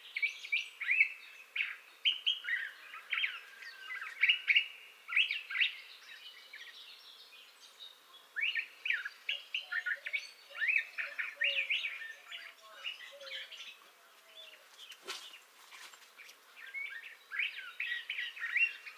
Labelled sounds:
Curve-billed Thrasher (Toxostoma curvirostre)